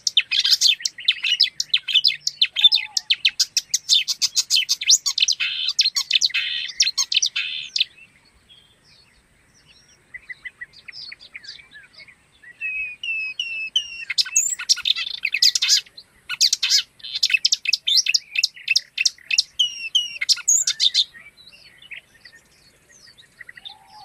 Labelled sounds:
Marsh Warbler (Acrocephalus palustris)
- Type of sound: song